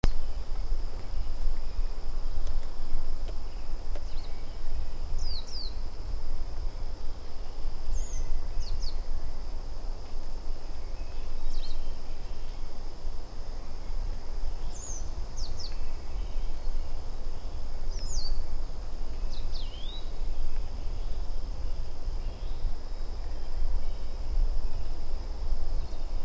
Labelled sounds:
White-naped Brushfinch (Atlapetes albinucha)
- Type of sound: song
- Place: Mexico Lagos de Montebello, Lago Pojoj entrance road, Mexico
- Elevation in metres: 1500
- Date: 2007-06-16 07:45